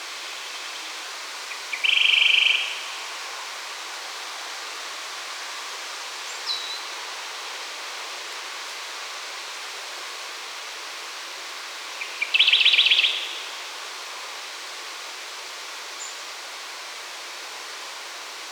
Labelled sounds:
Radde's Warbler (Phylloscopus schwarzi)
- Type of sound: song
- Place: Irkutsky District, Irkutsk Oblast, Russian Federation
- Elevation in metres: 550
- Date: 2019-06-28 12:00